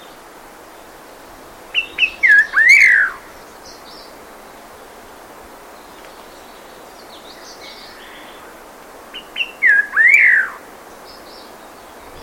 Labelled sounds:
Great Parrotbill (Conostoma aemodium)
- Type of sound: song
- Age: adult
- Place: Wolong National Park, Sichuan, China
- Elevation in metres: 1900
- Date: 2016-06-07 11:00